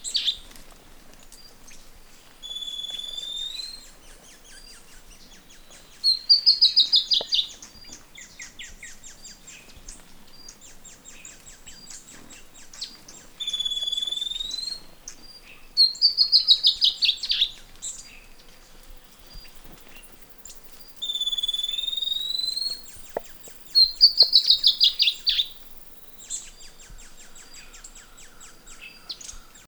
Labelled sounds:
Bertoni's Antbird (Drymophila rubricollis)
- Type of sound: canto